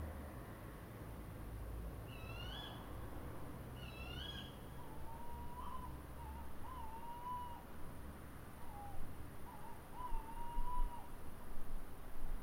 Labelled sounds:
Tawny Owl (Strix aluco)
- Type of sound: call, song
- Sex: female, male
- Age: adult
- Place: Espirat, Puy-de-Dôme, Auvergne-Rhône-Alpes, France
- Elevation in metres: 340
- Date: 2019-08-29 21:30